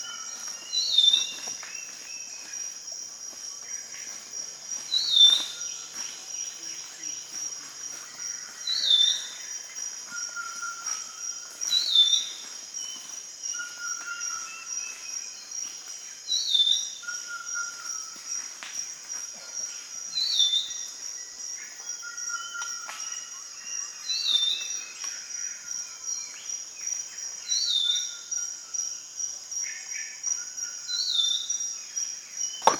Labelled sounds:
Bornean Black-capped Babbler (Pellorneum capistratoides)
- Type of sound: call
- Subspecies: morrelli
- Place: My Nature Resort, Sepilok, Malaysia
- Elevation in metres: 40
- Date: 2018-02-18 08:00